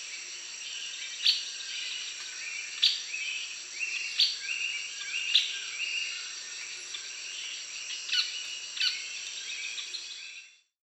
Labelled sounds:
Ochre-bellied Flycatcher (Mionectes oleagineus)
- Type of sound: song